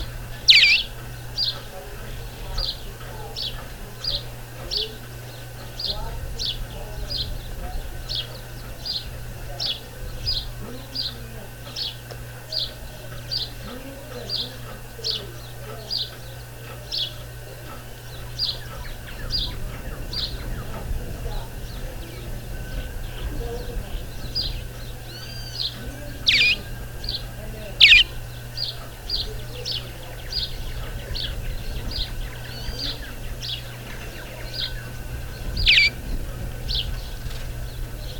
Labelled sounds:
Grey-breasted Martin (Progne chalybea)
- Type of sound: call
- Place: Pousada o Pantaneiro, Transpantaneira Hwy., Mato Grosso, Brazil
- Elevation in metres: 110
- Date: 1993-11-18